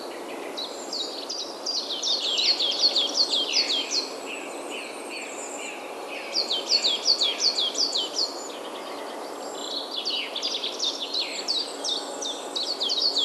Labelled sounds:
Common Chiffchaff (Phylloscopus collybita)
- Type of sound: song